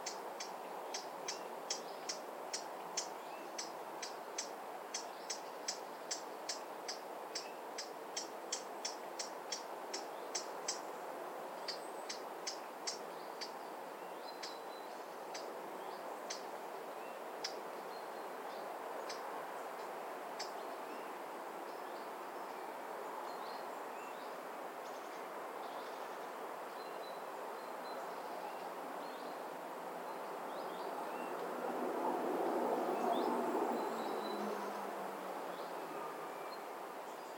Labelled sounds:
Eurasian Blackcap (Sylvia atricapilla)